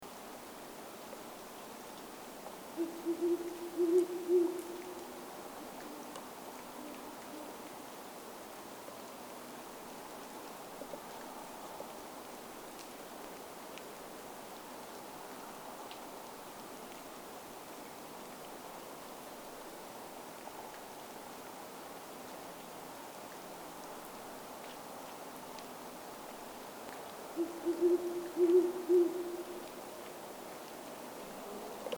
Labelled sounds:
Great Horned Owl (Bubo virginianus)
- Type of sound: call
- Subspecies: virginianus
- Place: Cobb Lake area, Norvell Township, Jackson County, Michigan, United States
- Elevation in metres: 300
- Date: 2016-12-24 17:55